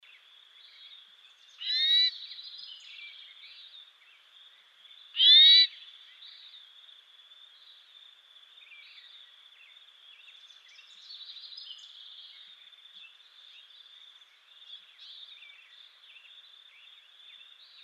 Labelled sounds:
Hermit Thrush (Catharus guttatus)
- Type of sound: call, song
- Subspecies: auduboni
- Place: Cave Creek Canyon, Middle Fork, Chiricahua Mountains, Cochise County, Arizona, United States
- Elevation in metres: 1600
- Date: 2015-06-10 04:50
- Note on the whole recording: quite possibly an individual I have recorded on an earlier date